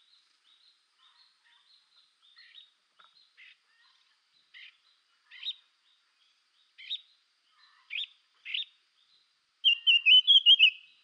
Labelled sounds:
Dusky Fulvetta (Schoeniparus brunneus)